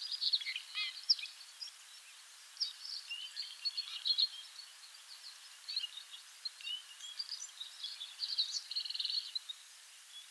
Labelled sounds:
Lawrence's Goldfinch (Spinus lawrencei)